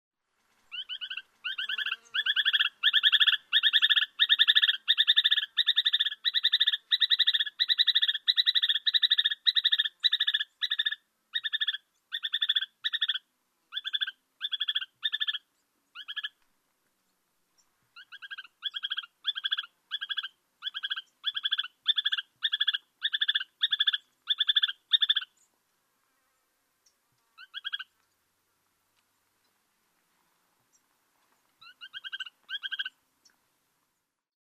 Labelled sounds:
Perija Tapaculo (Scytalopus perijanus)